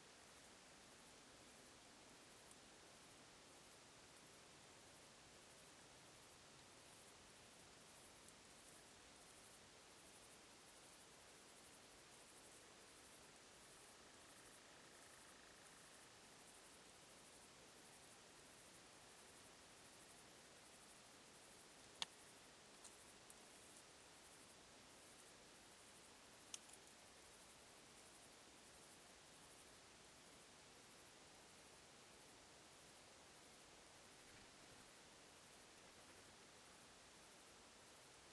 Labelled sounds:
European Nightjar (Caprimulgus europaeus)